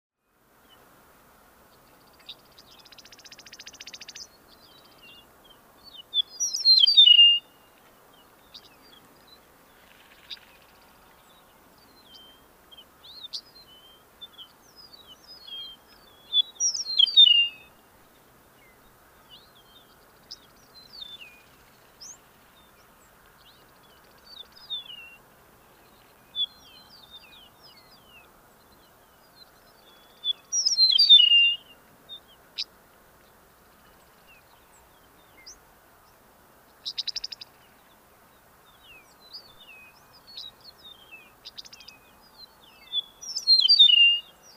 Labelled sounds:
Eastern Meadowlark (Sturnella magna)
- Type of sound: call, song
- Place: Old Port Isabel Rd, Port Isabel, Cameron County, Texas, United States
- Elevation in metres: 0
- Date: 2017-12-13 08:15